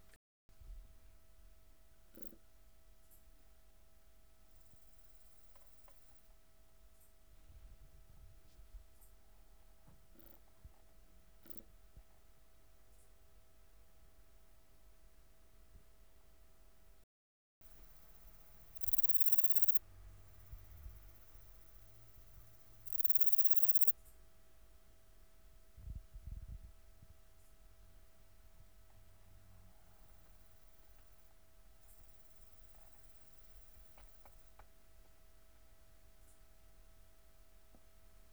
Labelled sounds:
Pyrenean Bush-cricket (Antaxius hispanicus)